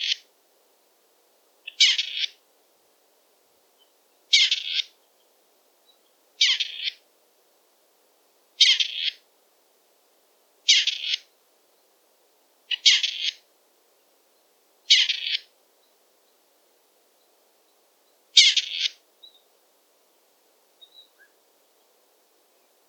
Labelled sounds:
Grey Partridge (Perdix perdix)
- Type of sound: song